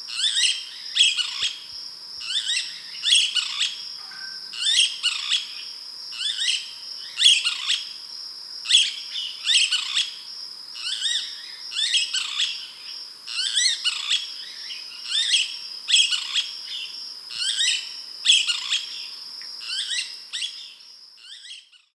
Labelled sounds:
Boat-billed Flycatcher (Megarynchus pitangua)
- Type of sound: song